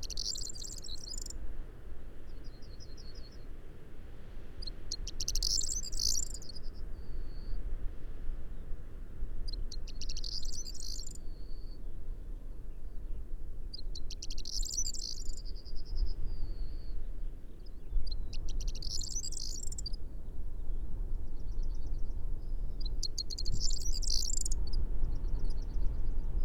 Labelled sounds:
Corn Bunting (Emberiza calandra)
- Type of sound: song